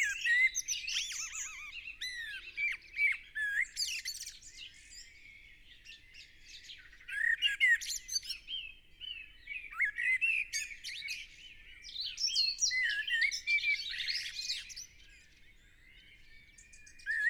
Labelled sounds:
Common Blackbird (Turdus merula)
- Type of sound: song